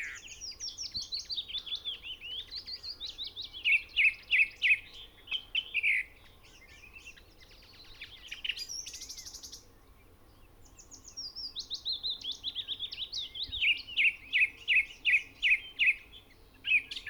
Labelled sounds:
Song Thrush (Turdus philomelos)
- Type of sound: song